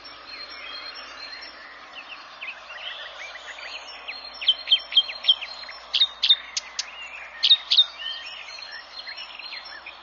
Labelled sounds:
Blyth's Reed Warbler (Acrocephalus dumetorum)